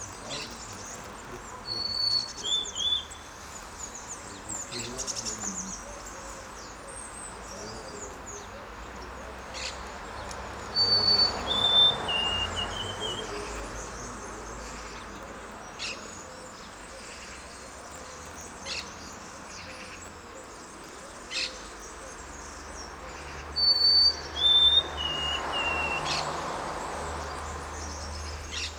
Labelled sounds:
White-throated Sparrow (Zonotrichia albicollis)
- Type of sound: song